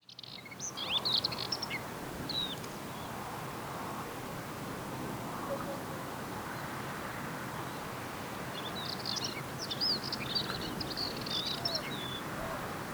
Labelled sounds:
Sardinian Warbler (Curruca melanocephala)
- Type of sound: song
- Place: Luz de Tavira (near Moncarapacho), Tavira, Faro District, Portugal
- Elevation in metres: 0
- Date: 2023-04-23 09:51